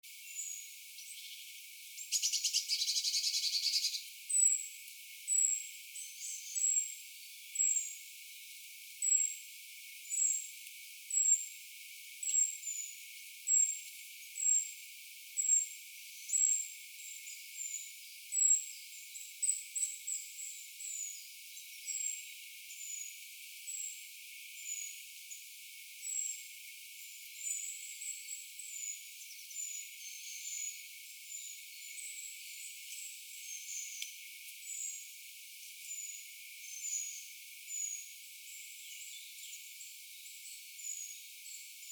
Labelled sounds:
Eurasian Treecreeper (Certhia familiaris)
- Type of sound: call
- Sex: female
- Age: juvenile
- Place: Cheboksary, gorod Cheboksary, Республика Чувашская - Чувашия, Russian Federation
- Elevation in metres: 190
- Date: 2014-07-03 11:00